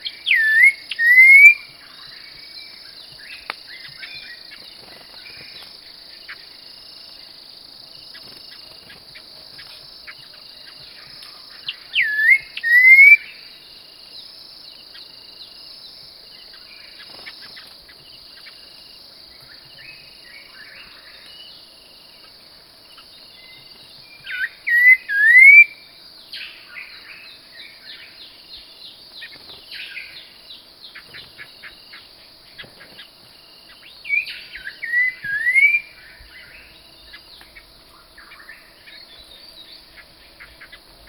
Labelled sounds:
Tanzanian Illadopsis (Illadopsis distans)